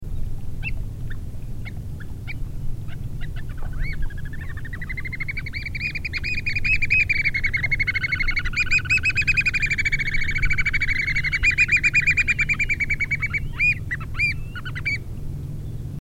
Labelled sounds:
American Oystercatcher (Haematopus palliatus)
- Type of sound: call
- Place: Martha's Vineyard, MA, United States
- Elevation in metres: 0
- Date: 2005-08-06